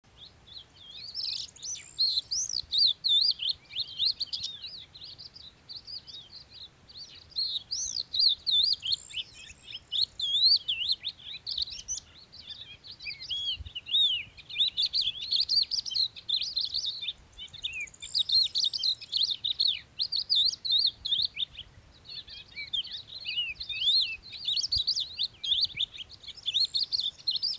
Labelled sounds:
Thekla's Lark (Galerida theklae)
- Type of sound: song
- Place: Figueira de Castelo Rodrigo, Figueira de Castelo Rodrigo, Guarda, Portugal
- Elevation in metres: 600
- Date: 2018-07-05 06:30